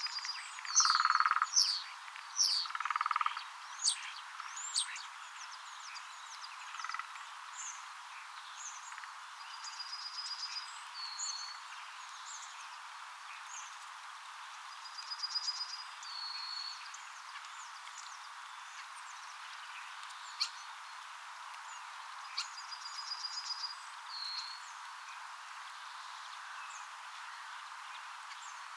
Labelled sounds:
Common Starling (Sturnus vulgaris)
- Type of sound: song